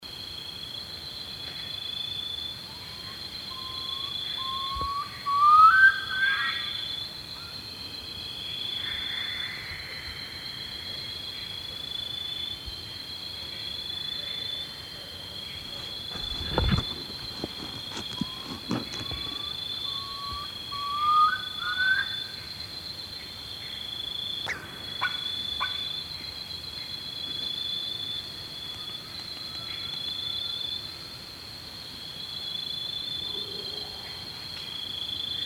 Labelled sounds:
Band-tailed Guan (Penelope argyrotis)
- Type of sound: song
- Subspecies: colombiana
- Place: Magdalena: San Lorenzo ridge, Sierra Nevada de Santa Marta, Colombia
- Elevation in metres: 1780
- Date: 2007-02-05 05:25
- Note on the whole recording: Humid forest. Krabbe (2008) cut 2. Tape reference: A 376-386, -418